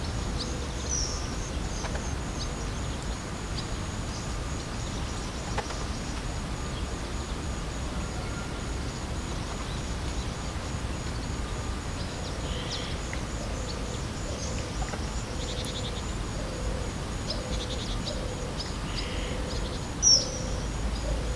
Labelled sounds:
Common Kingfisher (Alcedo atthis)
- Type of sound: call
- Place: Mata Nacional das Dunas de Vila Real de Santo António (near Vila Real de Santo António), Vila Real de Santo António, Faro, Portugal
- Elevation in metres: 0
- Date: 2019-06-28 11:56